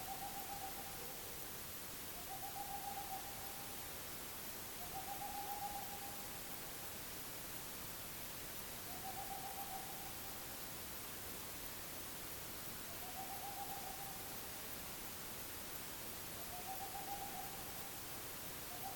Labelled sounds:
Boreal Owl (Aegolius funereus)